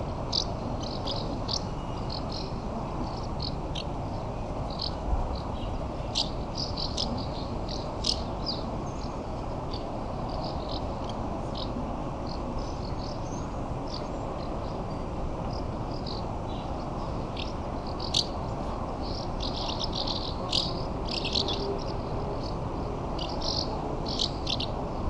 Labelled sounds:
Common House Martin (Delichon urbicum)
- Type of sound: call